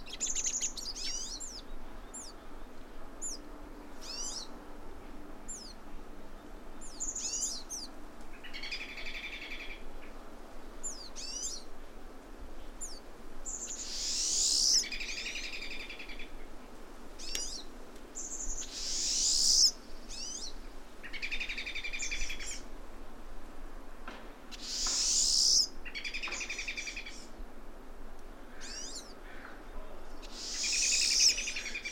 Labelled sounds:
Pine Siskin (Spinus pinus)